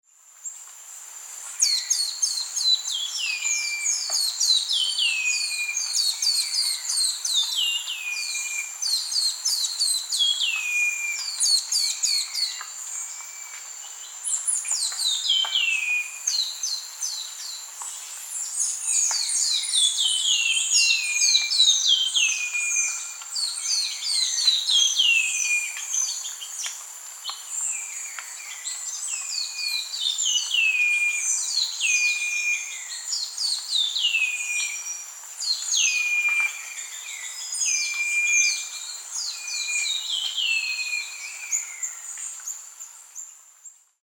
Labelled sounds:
Slaty-capped Shrike-Vireo (Vireolanius leucotis)
- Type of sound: call, song
- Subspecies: mikettae
- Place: Esmeraldas: Charco Vicente, Río San Miguel, Cotacachi-Cayapas Ecological Reserve, Ecuador
- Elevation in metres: 300
- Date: 2001-03-27